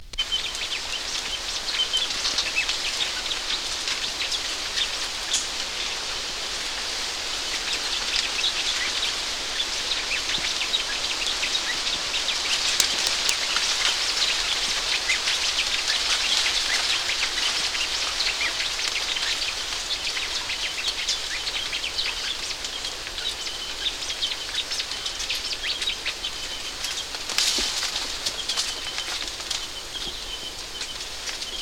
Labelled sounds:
Venezuelan Flowerpiercer (Diglossa venezuelensis)
- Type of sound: subsong
- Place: Cerro Negro, Monagas, Venezuela
- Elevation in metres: 1200
- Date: 1994-04-11
- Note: ID certainty 100%. (Archiv. tape 9 side A track 35 seq. A)